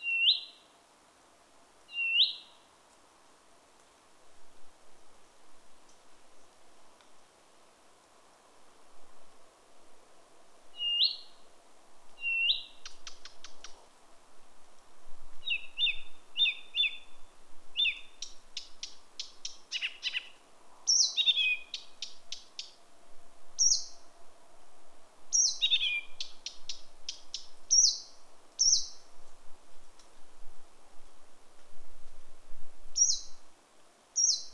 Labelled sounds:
Blyth's Reed Warbler (Acrocephalus dumetorum)